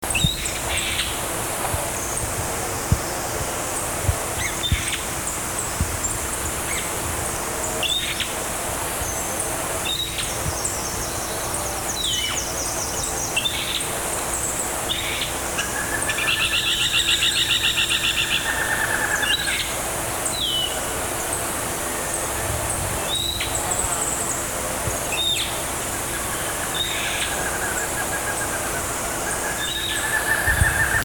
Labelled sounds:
Olive-backed Woodcreeper (Xiphorhynchus triangularis)
- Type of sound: call, alternate call
- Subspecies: triangularis
- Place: Chinapintza, Cordillera del Condor, Zamora-Chinchipe, Ecuador
- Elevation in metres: 1500
- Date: 2001-06-01 09:00